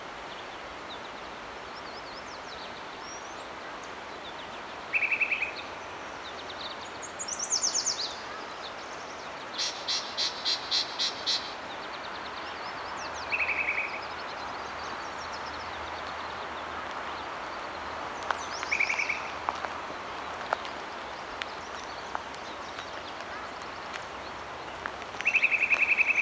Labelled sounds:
Yellow-breasted Chat (Icteria virens)
- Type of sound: song